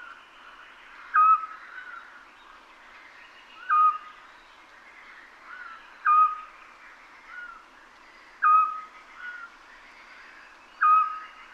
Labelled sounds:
Eurasian Scops Owl (Otus scops)
- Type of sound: duet